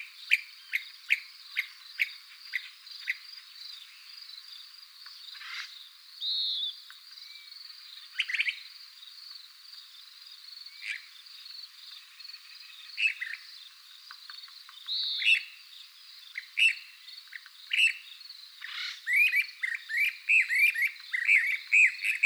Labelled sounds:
Brown-crested Flycatcher (Myiarchus tyrannulus)